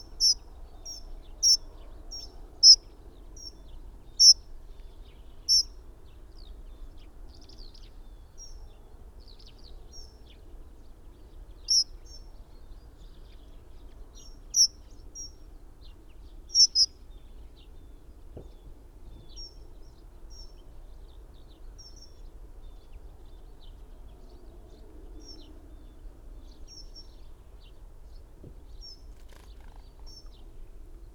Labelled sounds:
Dunnock (Prunella modularis)
- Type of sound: call
- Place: Ryedale District (near West Lutton), North Yorkshire, England, United Kingdom
- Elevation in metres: 90
- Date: 2014-02-10 08:39